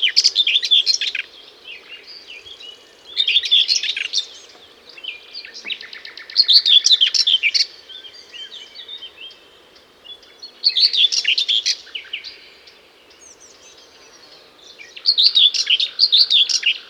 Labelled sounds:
Common Whitethroat (Curruca communis)